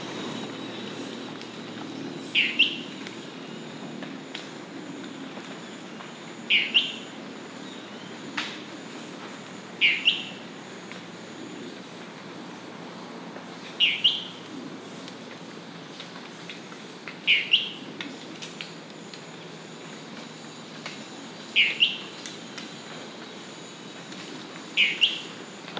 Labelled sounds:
Dwarf Tyrant-Manakin (Tyranneutes stolzmanni)
- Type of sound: song
- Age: adult
- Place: Riberalta (near Empalme), Vaca Diez, Departamento del Beni, Bolivia
- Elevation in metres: 170
- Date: 2021-08-17 11:17